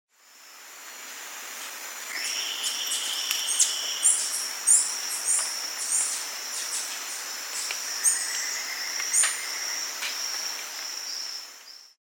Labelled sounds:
Scarlet-and-white Tanager (Chrysothlypis salmoni)
- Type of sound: call
- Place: Esmeraldas: Corriente Grande, Río Guaduero, Ecuador
- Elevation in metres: 350
- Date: 2001-04-29